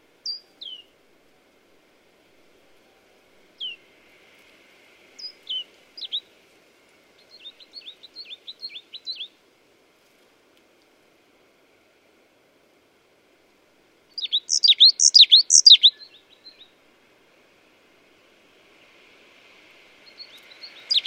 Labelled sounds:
Coal Tit (Periparus ater)